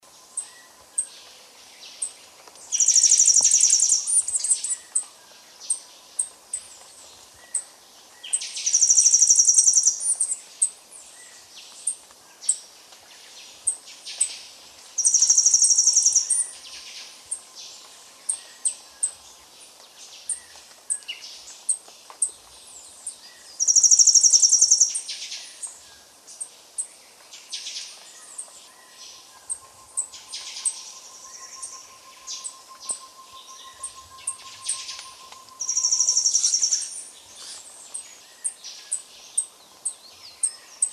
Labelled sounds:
Temminck's Seedeater (Sporophila falcirostris)
- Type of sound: song
- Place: Parque do Zizo, Tapiraí, São Paulo, Brazil
- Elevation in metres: 670
- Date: 2007-04-04 8:00